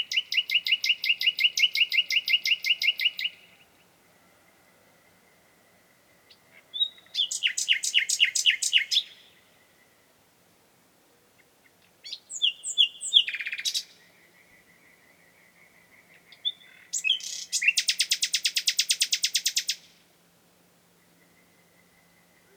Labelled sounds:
Common Nightingale (Luscinia megarhynchos)
- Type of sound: song